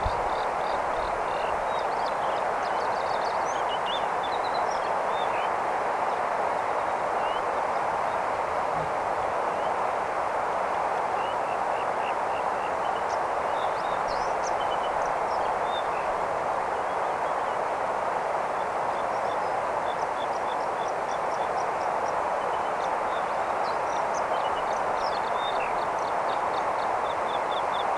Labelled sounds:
Bluethroat (Luscinia svecica)
- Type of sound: song